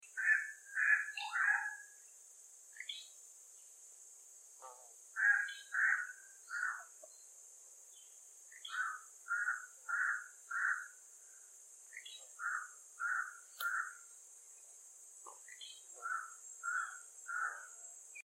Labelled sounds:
Andaman Crake (Rallina canningi)
- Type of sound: song
- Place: Chidiya Tapu, South Andaman, Andaman and Nicobar Islands, India
- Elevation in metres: 60
- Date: 2019-04-29 17:30